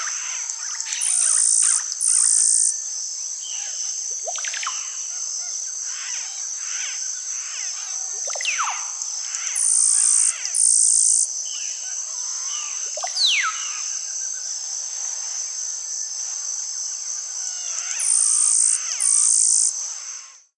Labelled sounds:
Yellow-browed Sparrow (Ammodramus aurifrons)
- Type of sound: song
- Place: Reserva Natural Palmarí, Rio Javarí, AM, Brazil
- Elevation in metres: 80
- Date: 2018-09-25 17:30